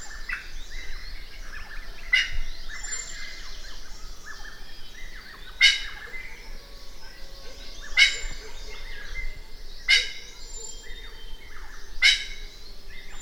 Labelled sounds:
Lady Amherst's Pheasant (Chrysolophus amherstiae)
- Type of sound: call